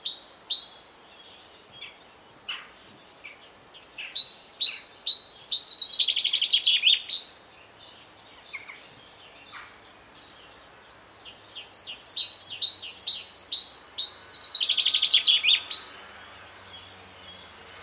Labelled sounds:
Common Chaffinch (Fringilla coelebs)
- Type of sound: song